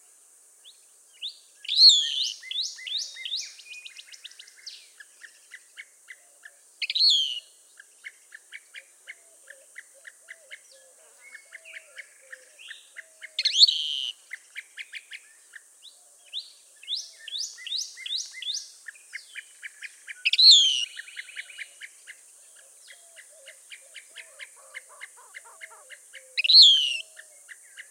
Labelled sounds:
Thick-billed Kingbird (Tyrannus crassirostris)
- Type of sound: call